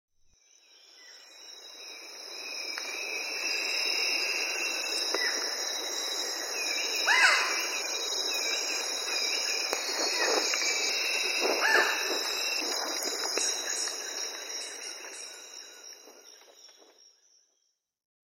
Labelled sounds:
Guianan Cock-of-the-rock (Rupicola rupicola)
- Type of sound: call
- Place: Presidente Figueiredo, Amazonas, Brazil
- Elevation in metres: 50
- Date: 2010-07-20 06:00